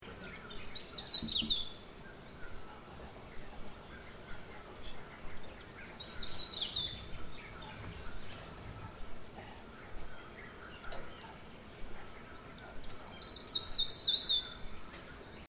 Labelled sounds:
Green Crombec (Sylvietta virens)
- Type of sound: song
- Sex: male
- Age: adult
- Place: Lobeke National Park, Gran Savanna, platform, Cameroon
- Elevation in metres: 400
- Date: 2019-03-14 05:30
- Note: Heard on forest interior from canopy , relatively close to the platform, for me 20 meters